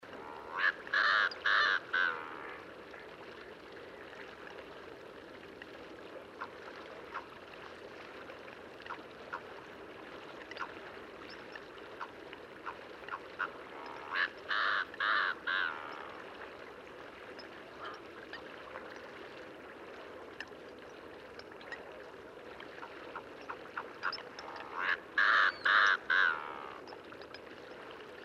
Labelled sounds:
Slender-billed Gull (Chroicocephalus genei)
- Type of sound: call
- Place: Delta de l'Ebre, El Montsià, Catalunya, Spain
- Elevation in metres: 0
- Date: 2019-02-08 11:00
- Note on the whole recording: Two individuals swimming together in shallow waters. When utters these calls, one of them keeps its neck upwards, maybe courtship display (?)